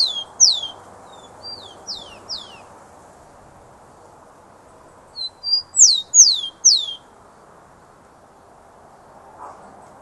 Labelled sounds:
Rufous-collared Sparrow (Zonotrichia capensis)
- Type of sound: song